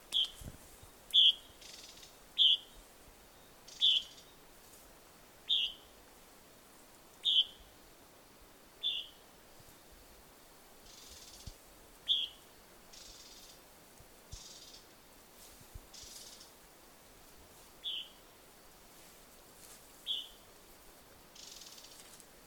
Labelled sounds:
White-breasted Wood Wren (Henicorhina leucosticta)
- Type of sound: call
- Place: TCU Research Station, Costa Rica
- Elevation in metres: 800
- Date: 2011-03-19 06:30
- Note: Calls and scolds from a small group or pair, secondary forest